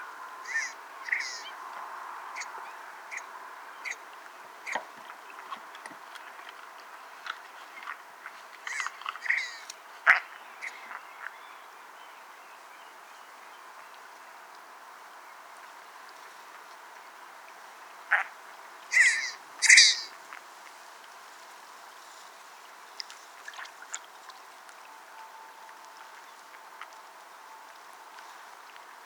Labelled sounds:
Red-breasted Merganser (Mergus serrator)